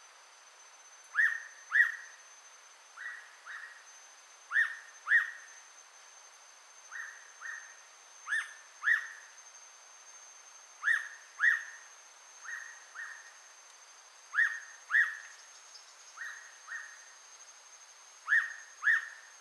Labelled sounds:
Hooded Pitta (Pitta sordida)
- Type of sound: song